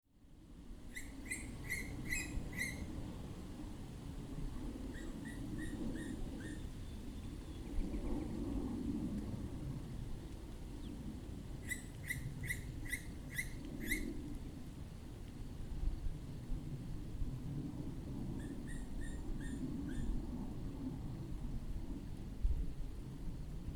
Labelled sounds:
Long-eared Owl (Asio otus)
- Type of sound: alarm call
- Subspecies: otus
- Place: Challex, Ain, France
- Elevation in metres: 430
- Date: 2008-05-30 21:30